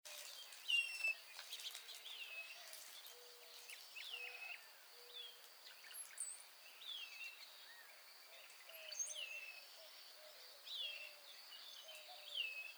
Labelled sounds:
Say's Phoebe (Sayornis saya)
- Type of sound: begging call
- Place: Portal, Arizona, United States
- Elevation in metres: 1400
- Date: 2012-06-24 06:07
- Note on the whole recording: fledged, begging juvenile; 1st recording of this family group